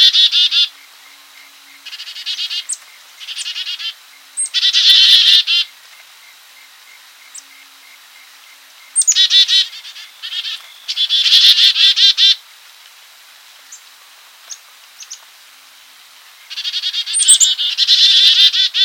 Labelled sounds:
Black-capped Chickadee (Poecile atricapillus)
- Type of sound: call